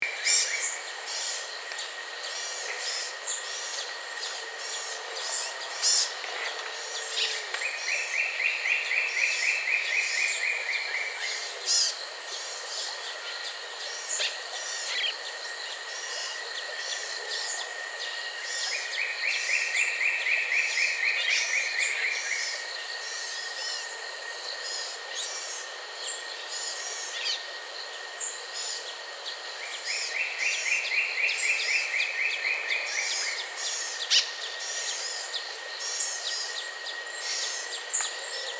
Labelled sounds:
Red-legged Honeycreeper (Cyanerpes cyaneus)
- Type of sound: call
- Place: Rio Guanabano, Chiriqui Province, Panama
- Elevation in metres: 5
- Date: 2009-03-22 18:20